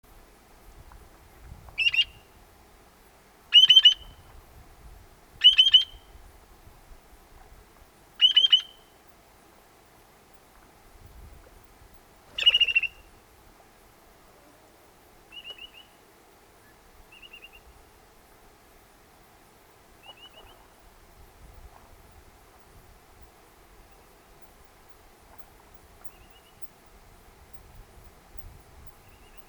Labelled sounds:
Terek Sandpiper (Xenus cinereus)
- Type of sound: call
- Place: Vorotynsky District, Nizhny Novgorod Oblast, Russian Federation
- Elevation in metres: 60
- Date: 2020-08-03 03:30